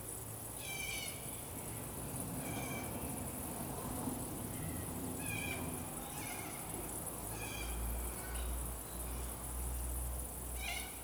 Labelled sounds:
Little Corella (Cacatua sanguinea)
- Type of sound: call